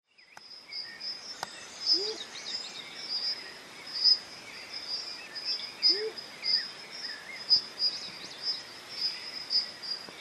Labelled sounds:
Whooping Motmot (Momotus subrufescens)
- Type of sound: song
- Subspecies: argenticinctus
- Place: Carretera El Cisne - Ambocas, Loja, Ecuador
- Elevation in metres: 1600
- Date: 2010-12-27 08:00